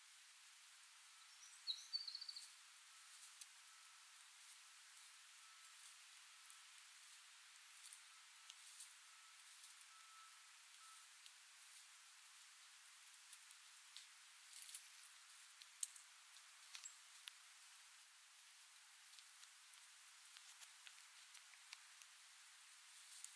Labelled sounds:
Winter Wren (Troglodytes hiemalis)
- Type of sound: call, song
- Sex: male
- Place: Felton, Kent County, Delaware, United States
- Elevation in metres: 10
- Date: 2016-03-30 18:00
- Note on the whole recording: Single bird giving chip note and singing in response to playback on iBird. Full song near the end of the recording